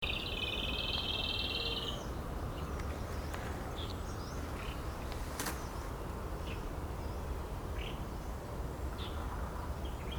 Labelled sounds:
Rufous-tailed Robin (Larvivora sibilans)
- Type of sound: song
- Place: Nanchang. Southern end of Qianhu, China
- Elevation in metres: 40
- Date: 2015-04-18 09:30
- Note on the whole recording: About 5 widely scattered migrants in this wooded site, singing from cover, bird not seen